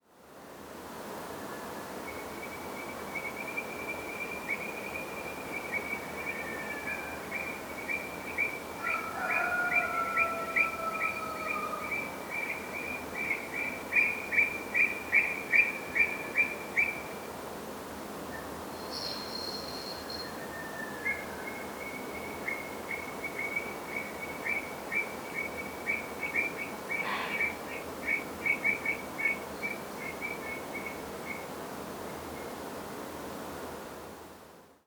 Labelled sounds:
Pied Avocet (Recurvirostra avosetta)
- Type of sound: nocturnal flight call
- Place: Urbanização Mato Santo Espírito, Tavira, Faro, Portugal
- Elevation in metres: 30
- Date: 2021-03-31 01:58